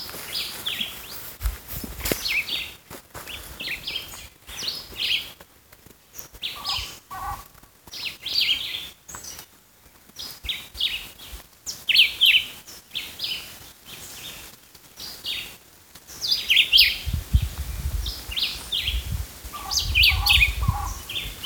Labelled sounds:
Black-whiskered Vireo (Vireo altiloquus)
- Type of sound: song
- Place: Jagüey Grande, Matanzas, Cuba
- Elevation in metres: 10
- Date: 2017-04-01 09:34